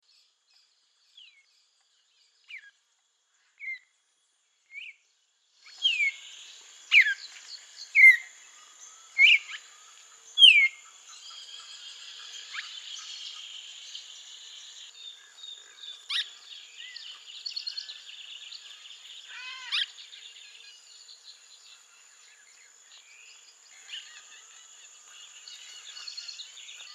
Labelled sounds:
Red-crested Cardinal (Paroaria coronata)
- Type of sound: call, song, subsong
- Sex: male
- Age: adult
- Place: Laney Rickman Nature Reserve, Beni Department, Bolivia
- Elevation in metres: 150
- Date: 2021-11-09 07:39
- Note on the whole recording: song? (phrases?) and calls from two birds (song from one, subsong from the other??), one carrying nesting material